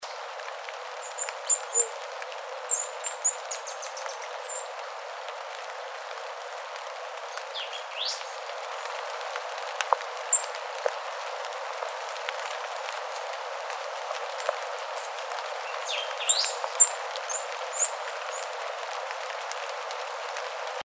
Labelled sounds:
White-bellied Hummingbird (Elliotomyia chionogaster)
- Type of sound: call
- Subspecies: chionogaster
- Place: Pariahuanca, E of town, Junin dept., Peru
- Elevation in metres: 2150
- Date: 2008-06-15 07:15
- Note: Natural vocalizations from unseen bird (probably different individual from XC93299) in semi-arid scrub near gully. Overcast, light drizzle